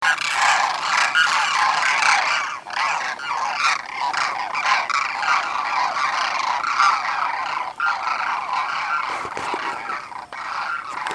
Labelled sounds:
Demoiselle Crane (Grus virgo)
- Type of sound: call
- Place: saldi poad amreli gujarat india, India
- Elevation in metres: 100
- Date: 2011-11-05
- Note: 200 flock